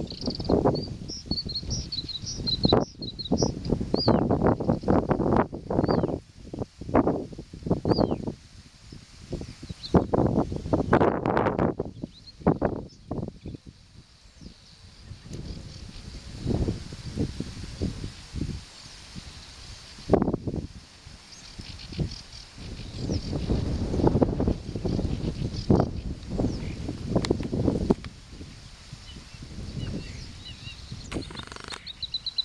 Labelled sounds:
Bluethroat (Luscinia svecica)